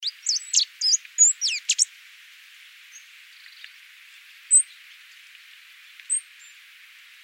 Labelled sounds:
Cochabamba Mountain Finch (Poospiza garleppi)
- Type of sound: call, song
- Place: Quillacollo, Cochabamba, Bolivia
- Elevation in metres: 3700
- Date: 2015-05-07 08:30